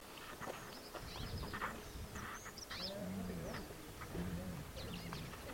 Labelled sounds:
Twite (Linaria flavirostris)
- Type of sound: call
- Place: Bayandalai, Ömnögovi, Mongolia
- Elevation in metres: 2100
- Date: 2017-05-21 09:00